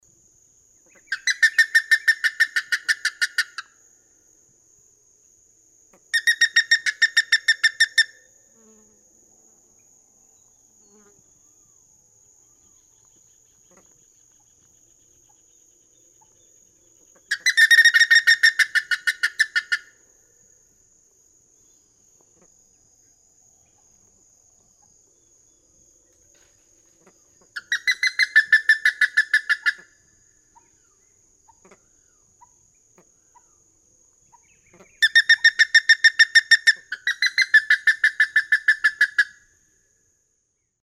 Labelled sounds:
Plumbeous Ibis (Theristicus caerulescens)
- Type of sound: song
- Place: Aquidauana, MS. Fazenda Aguapé, Brazil
- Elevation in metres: 128
- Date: 2004-07-15 08:07
- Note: Poção. Island of vegetation on the edge of a wetland. One bird was calling, perched in a tree, when a second joined it and started to call as well